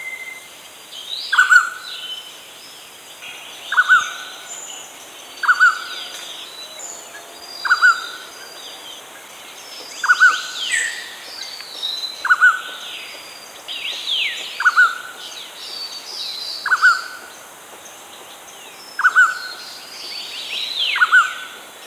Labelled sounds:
Black-necklaced Scimitar Babbler (Erythrogenys erythrocnemis)
- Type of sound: duet, song
- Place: Taiwan, Nantou County, Taiwan Province
- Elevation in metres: 1200
- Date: 1983-03-30 09:15
- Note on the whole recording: Two birds duetting, in old broadleaf forest on steep slope above the village